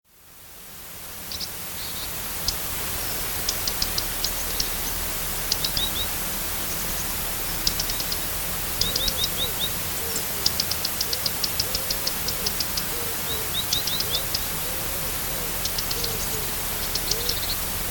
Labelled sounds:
Common Redstart (Phoenicurus phoenicurus)
- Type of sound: alarm call
- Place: Isle of Wight (near Ventnor), Isle of Wight, England, United Kingdom
- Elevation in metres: 160
- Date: 2020-08-12 06:13
- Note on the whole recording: Same bird: XC582063